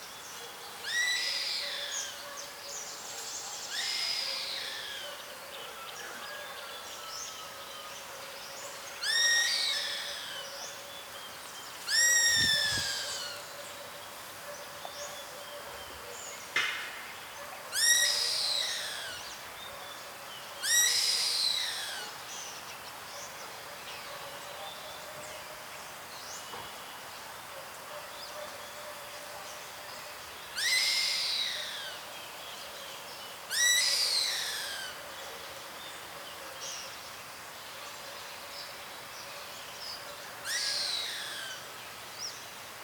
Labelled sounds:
Black Sparrowhawk (Accipiter melanoleucus)
- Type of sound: call